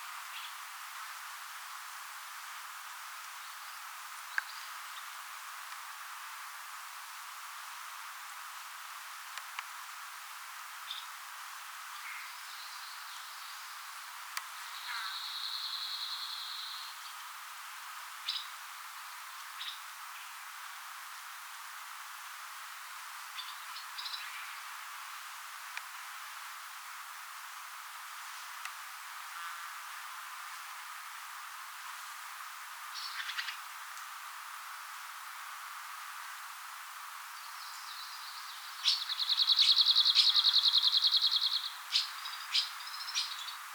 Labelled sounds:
Arctic Warbler (Phylloscopus borealis)
- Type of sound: song